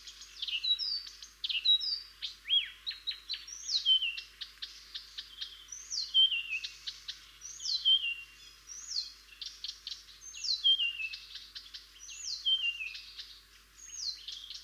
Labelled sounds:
Blyth's Reed Warbler (Acrocephalus dumetorum)
- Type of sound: song